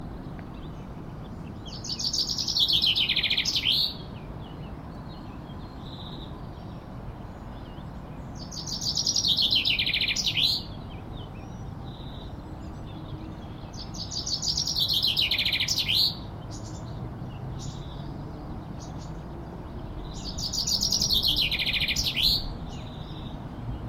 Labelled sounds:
Common Chaffinch (Fringilla coelebs)
- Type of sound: song
- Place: Poitiers, Vienne, Nouvelle-Aquitaine, France
- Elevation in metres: 110
- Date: 2018-06-21 08:00
- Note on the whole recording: In a birch tree